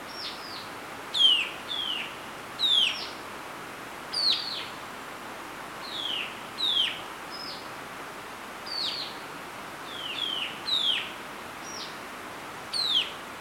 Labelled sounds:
White-capped Tanager (Sericossypha albocristata)
- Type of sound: call